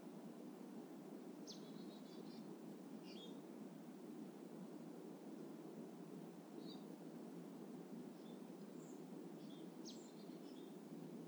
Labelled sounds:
Marsh Tit (Poecile palustris)
- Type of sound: call